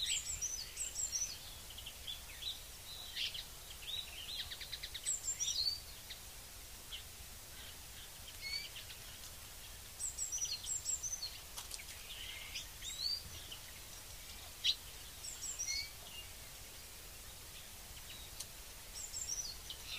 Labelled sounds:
Common Linnet (Linaria cannabina)